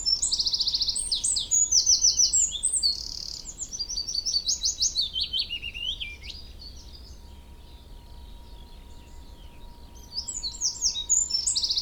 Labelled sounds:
Willow Warbler (Phylloscopus trochilus)
- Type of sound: song